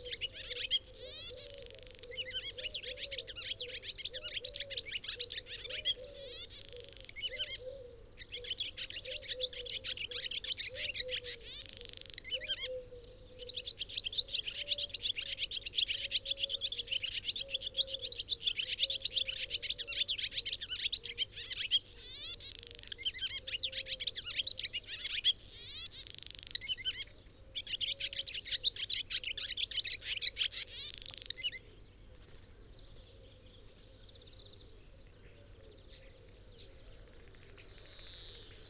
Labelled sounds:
Barn Swallow (Hirundo rustica)
- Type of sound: song